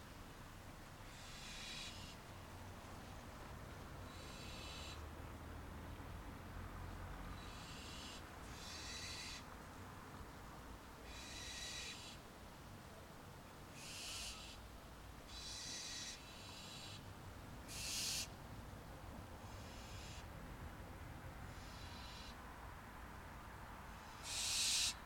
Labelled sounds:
Western Barn Owl (Tyto alba)
- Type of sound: begging call